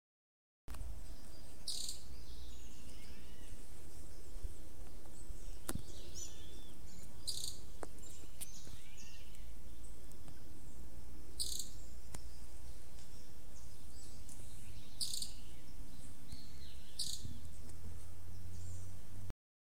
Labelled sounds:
Common Tody-Flycatcher (Todirostrum cinereum)
- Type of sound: call
- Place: Pontal do Paraná, Paraná, Brazil
- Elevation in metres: 0
- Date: 2014-05-06 09:30